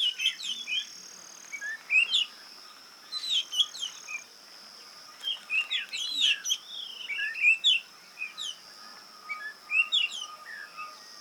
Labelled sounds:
Rufous-necked Laughingthrush (Pterorhinus ruficollis)